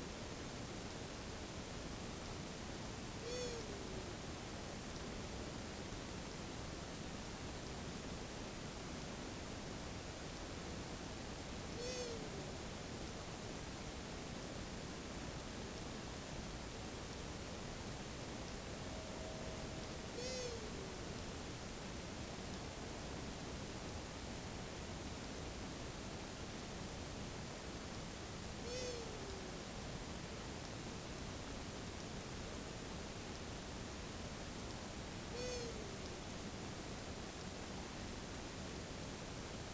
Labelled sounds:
Long-eared Owl (Asio otus)
- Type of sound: song